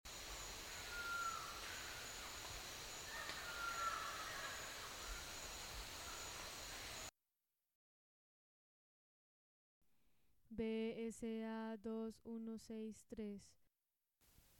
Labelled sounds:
Pavonine Quetzal (Pharomachrus pavoninus)